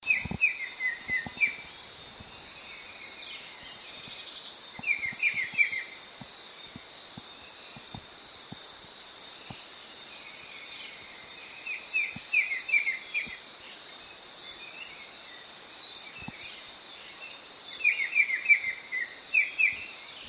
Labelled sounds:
White-breasted Wood Wren (Henicorhina leucosticta)
- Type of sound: song
- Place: Macizo de Peñas Blancas, Nicaragua
- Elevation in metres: 1000
- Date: 2016-06-05 05:30